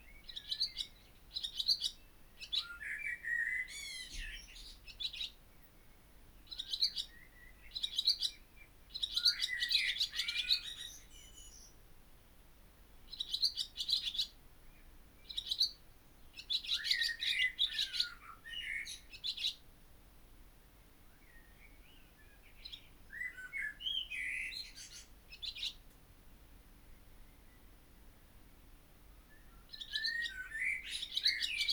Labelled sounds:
Barn Swallow (Hirundo rustica)
- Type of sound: song